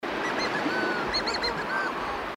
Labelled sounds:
Barolo Shearwater (Puffinus baroli)
- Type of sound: song
- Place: Lundy, UK, United Kingdom
- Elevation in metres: 50
- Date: 2010-06-07 00:30
- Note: recorded on Lundy, Bristol Channel